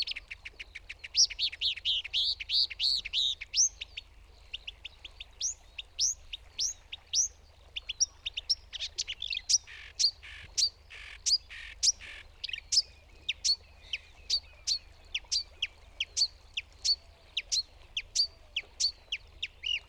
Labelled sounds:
Marsh Warbler (Acrocephalus palustris)
- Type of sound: song